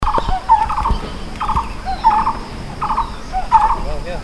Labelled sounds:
Lineated Barbet (Psilopogon lineatus)
- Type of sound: call
- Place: Panbang Town, Zhemgang District, Bhutan
- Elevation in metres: 160
- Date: 2019-04-11 08:30